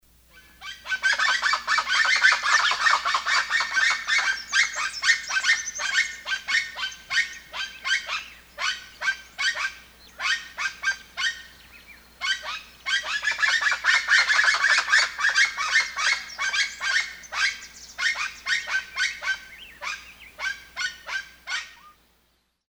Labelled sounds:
Rufous-headed Chachalaca (Ortalis erythroptera)
- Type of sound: alarm call, alarm calls
- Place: Loja: SE of Celica, Ecuador
- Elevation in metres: 1550